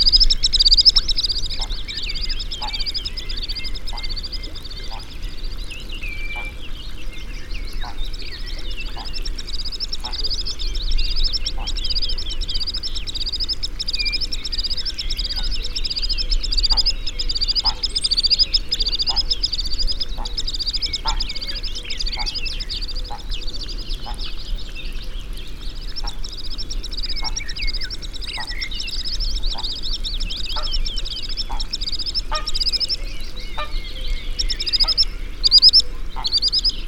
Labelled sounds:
Common Sandpiper (Actitis hypoleucos)